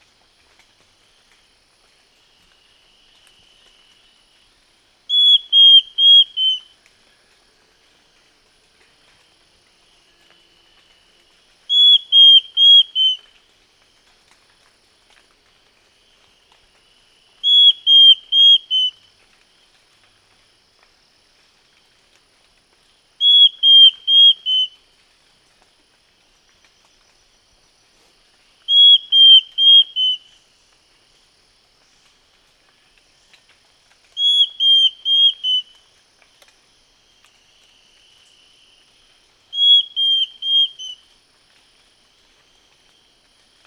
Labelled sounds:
Cordillera Azul Antbird (Myrmoderus eowilsoni)
- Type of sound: song